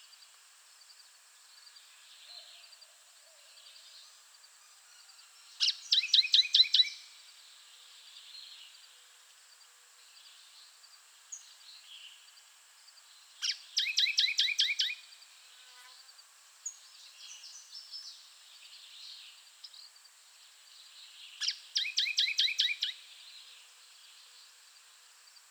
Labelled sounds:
Canyon Towhee (Melozone fusca)
- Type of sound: song